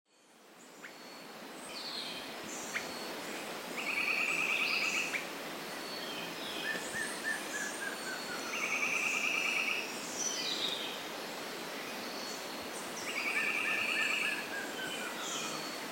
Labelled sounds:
White-crowned Tapaculo (Scytalopus atratus)
- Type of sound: song
- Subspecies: atratus
- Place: Parque Nacional Podocarpus, Bombuscaro, Zamora Chinchipe, Ecuador
- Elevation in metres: 1000
- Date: 2003-11-13 07:00